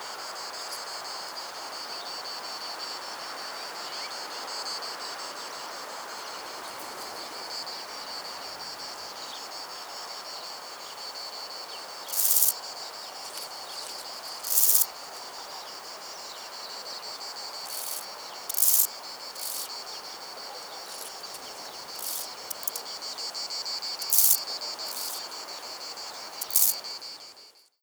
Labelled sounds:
Chorthippus jucundus
- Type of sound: calling song